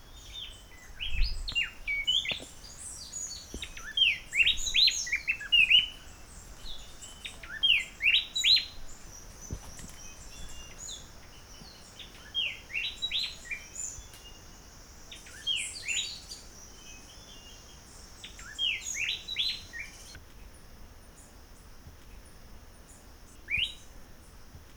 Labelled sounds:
Grey-breasted Wood Wren (Henicorhina leucophrys)
- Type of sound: song
- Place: Fortuna Forest Reserve, Chiriquí, Panama
- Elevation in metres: 1000
- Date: 2017-04-29 12:00